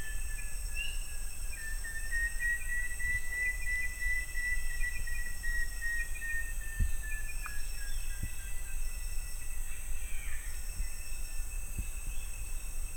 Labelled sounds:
Chocolate-backed Kingfisher (Halcyon badia)
- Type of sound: call